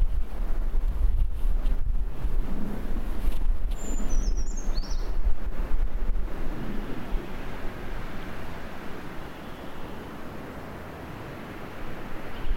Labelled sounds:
Brown Creeper (Certhia americana)
- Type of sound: song